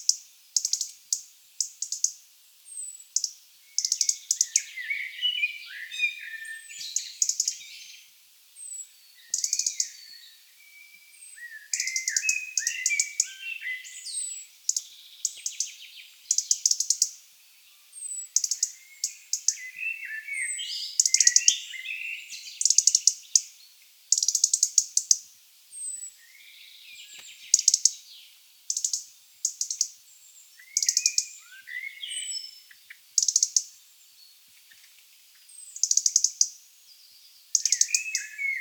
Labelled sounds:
European Robin (Erithacus rubecula)
- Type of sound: alarm call